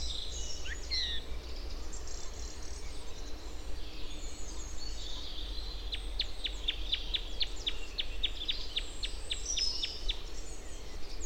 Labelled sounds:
Song Thrush (Turdus philomelos)
- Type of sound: song